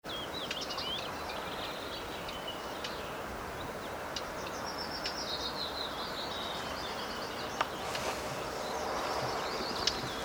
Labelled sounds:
Lesser Whitethroat (Curruca curruca)
- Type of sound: call
- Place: Nordfriesland (near Sylt), Schleswig-Holstein, Germany
- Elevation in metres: 0
- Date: 2016-05-21 10:00